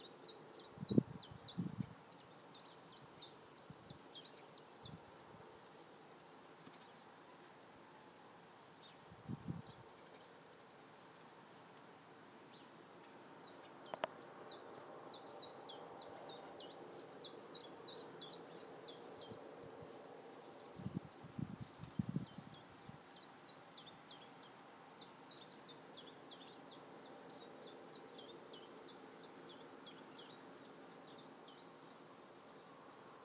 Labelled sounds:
Common Chiffchaff (Phylloscopus collybita)
- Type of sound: song